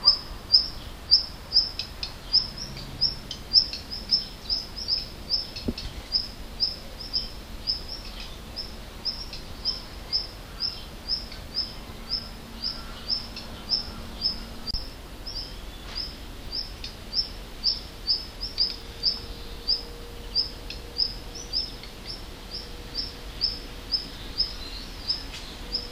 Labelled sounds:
Black Redstart (Phoenicurus ochruros)
- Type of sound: begging call